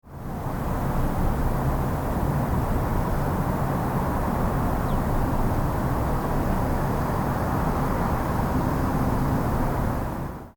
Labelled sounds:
Lapland Longspur (Calcarius lapponicus)
- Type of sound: flight call, nocturnal flight call
- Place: Pihlajamäki, Helsinki, Uusimaa, Finland
- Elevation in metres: 40
- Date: 2019-09-08 23:32